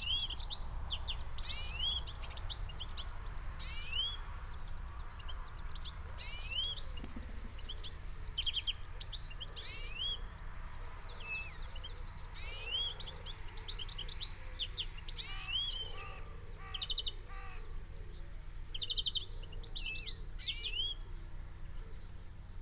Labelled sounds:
European Goldfinch (Carduelis carduelis)